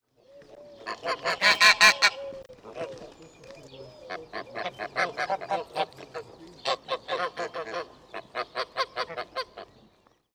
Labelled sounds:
Greylag Goose (Anser anser)
- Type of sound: call
- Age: adult
- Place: Arrondissement des Sables-d'Olonne (near Notre-Dame-de-Monts), Vendée, Pays de la Loire, Querry Sellier, France
- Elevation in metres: 0
- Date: 2022-04-17 09:51
- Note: Domestic